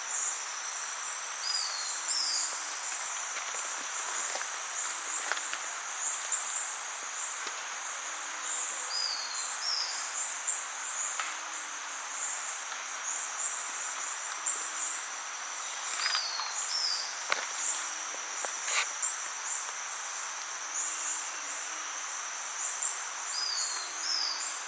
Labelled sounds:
Ruddy-tailed Flycatcher (Terenotriccus erythrurus)
- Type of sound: call
- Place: Pipeline Road (Camino del Oleoducto), after entrance gate; Colon Province, Panama
- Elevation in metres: 70
- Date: 2012-08-08 09:30